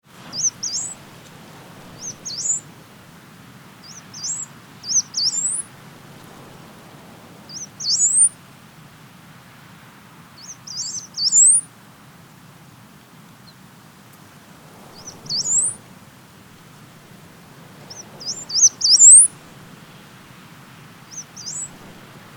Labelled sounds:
Rufous-backed Inca Finch (Incaspiza personata)
- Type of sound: song
- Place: Huaylas, Ancash Region, Peru
- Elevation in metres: 2800
- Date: 2016-12-02 11:00